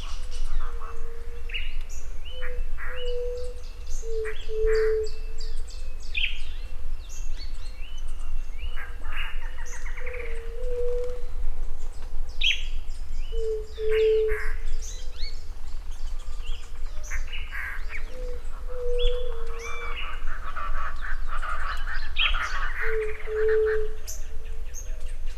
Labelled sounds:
Bolivian Slaty Antshrike (Thamnophilus sticturus)